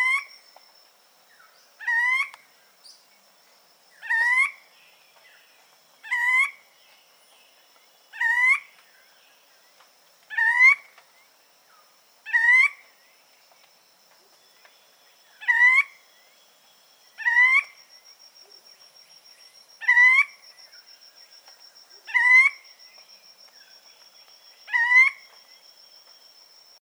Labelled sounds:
Ruddy Foliage-gleaner (Clibanornis rubiginosus)
- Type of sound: song